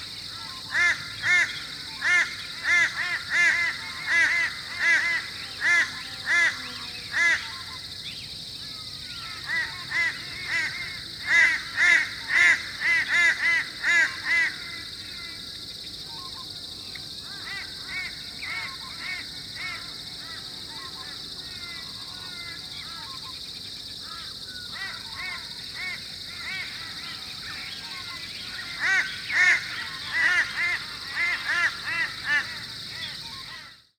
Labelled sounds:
Torresian Crow (Corvus orru)
- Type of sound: call